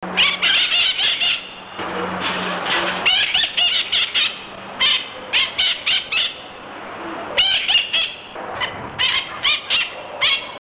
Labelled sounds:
Mitred Parakeet (Psittacara mitratus)
- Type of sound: call
- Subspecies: alticola
- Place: Cusco city, Peru
- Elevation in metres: 3300
- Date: 2007-10-28 09:00